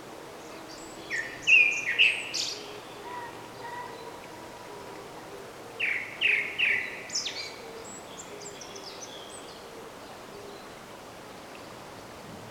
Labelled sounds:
Grey-backed Thrush (Turdus hortulorum)
- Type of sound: song